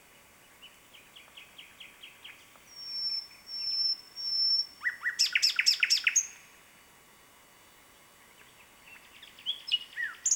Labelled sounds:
Common Nightingale (Luscinia megarhynchos)
- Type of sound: song